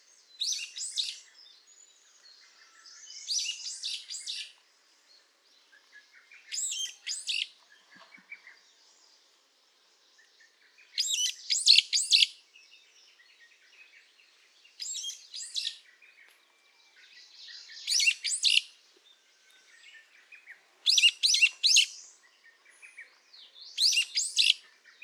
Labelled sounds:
Brown-eared Bulbul (Hypsipetes amaurotis)
- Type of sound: call
- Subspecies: amaurotis
- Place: Miyakejima--Tairo-ike, Japan
- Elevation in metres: 20
- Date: 2009-06-08 12:00
- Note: One in evergreen broadleaf woodland with good understorey. Normalised, 8dB NR, 12dB HP 800kHz